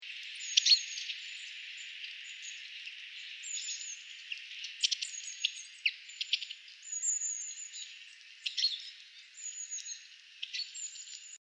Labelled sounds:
Eurasian Siskin (Spinus spinus)
- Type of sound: call
- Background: (Achtergrond: Staartmees)
- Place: Lauwersmeer, Groningen, Netherlands
- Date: 2008-02-10 09:10